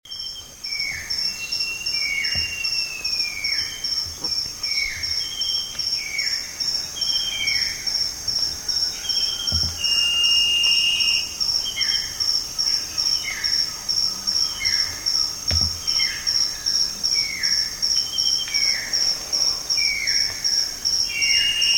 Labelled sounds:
Great Jacamar (Jacamerops aureus)
- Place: PNN Chiribiquete, cunaré- Amú, Colombia
- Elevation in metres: 350
- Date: 2001-01-02